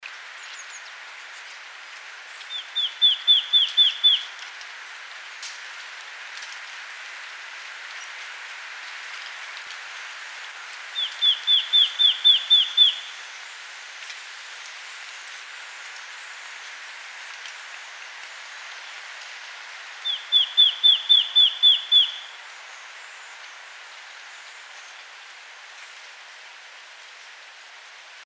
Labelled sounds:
Green-backed Tit (Parus monticolus)
- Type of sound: song
- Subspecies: legendrei
- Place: east of Ho Tuyen Lam Lake, Dalat Plateau, Lam Ha District, Lâm Đồng, Vietnam
- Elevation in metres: 1500
- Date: 2014-03-09 12:03
- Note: Probably the same bird as on XC200866